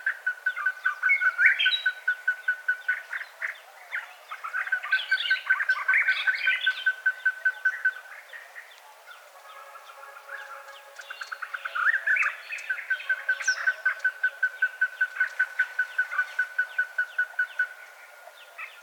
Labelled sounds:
Little Greenbul (Eurillas virens)
- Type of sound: song